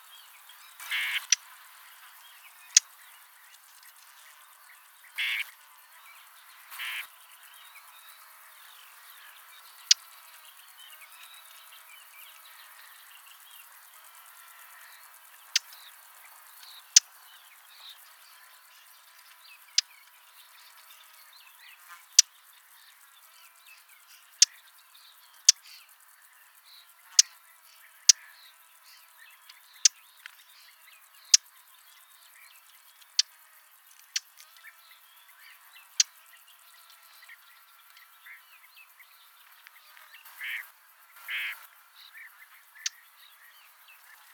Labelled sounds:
Lesser Whitethroat (Curruca curruca)
- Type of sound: alarm call
- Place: Somova, Comuna Somova, Județul Tulcea, Romania
- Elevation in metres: 110
- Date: 2014-06-23 09:00